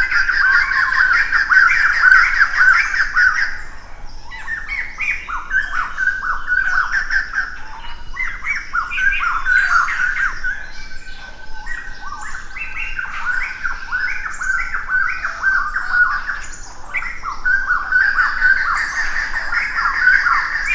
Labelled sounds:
White-crested Laughingthrush (Garrulax leucolophus)
- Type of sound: call